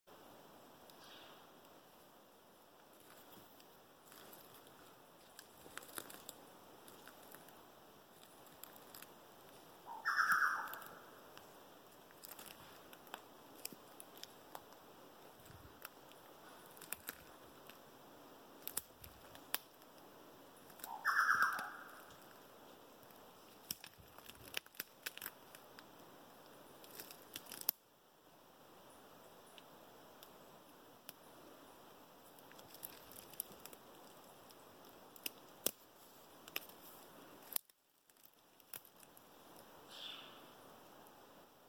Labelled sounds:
Chucao Tapaculo (Scelorchilus rubecula)
- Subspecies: rubecula
- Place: Lago Chapo, Chile
- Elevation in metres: 260
- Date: 2020-03-27 12:54